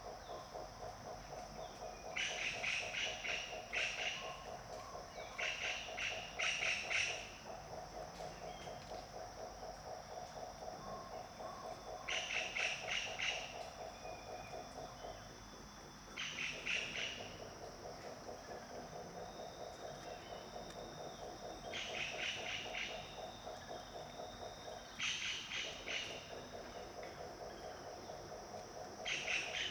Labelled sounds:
White-throated Kingfisher (Halcyon smyrnensis)
- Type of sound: call